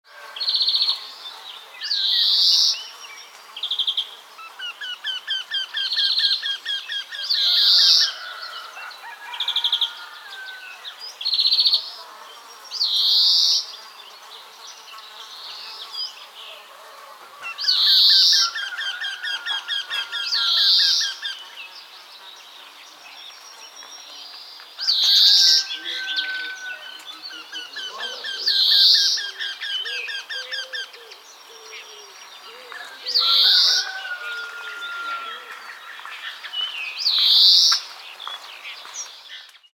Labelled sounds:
European Greenfinch (Chloris chloris)
- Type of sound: song
- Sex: male
- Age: adult
- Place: Gmina Cyców, łęczyński, Lubelskie, Poland
- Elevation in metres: 170
- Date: 2021-05-15 09:00